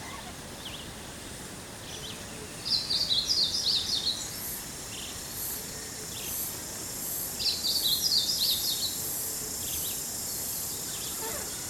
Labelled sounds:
Blackish-blue Seedeater (Amaurospiza moesta)
- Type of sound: song